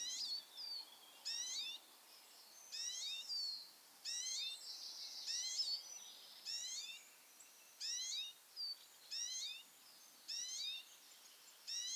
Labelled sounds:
Lesser Redpoll (Acanthis cabaret)
- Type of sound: call